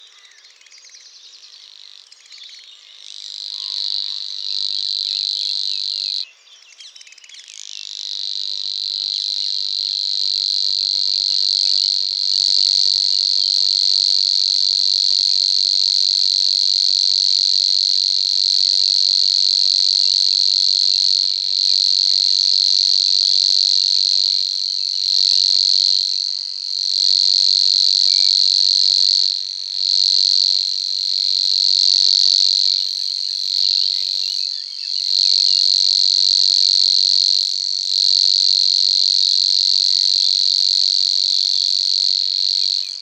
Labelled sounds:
Savi's Warbler (Locustella luscinioides)
- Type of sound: call, flight call, song
- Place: Gif-sur-Yvette, Essonne, Île-de-France, France
- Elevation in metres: 70
- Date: 2020-05-30 05:30